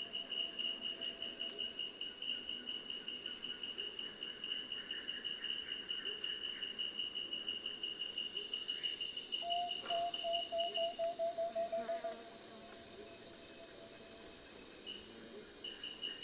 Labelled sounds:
Yellow-spotted Barbet (Buccanodon duchaillui)
- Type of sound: song